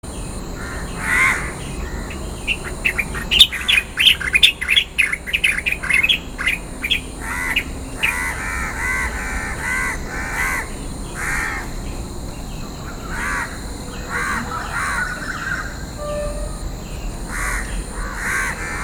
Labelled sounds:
White-browed Bulbul (Pycnonotus luteolus)
- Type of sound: call, song
- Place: Bardez (near Calangute), North Goa, Goa, India
- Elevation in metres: 10
- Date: 2014-11-29 08:00